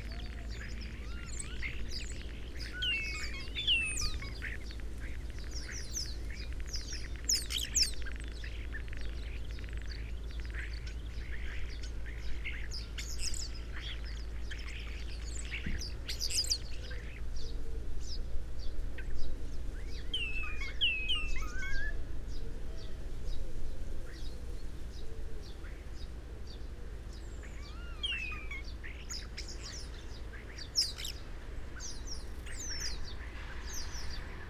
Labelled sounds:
Common Starling (Sturnus vulgaris)